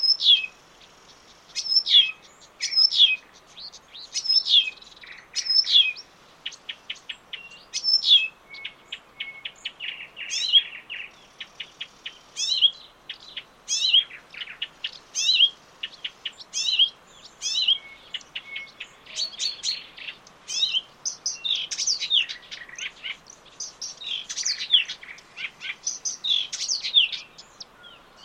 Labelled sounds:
Blyth's Reed Warbler (Acrocephalus dumetorum)
- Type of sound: song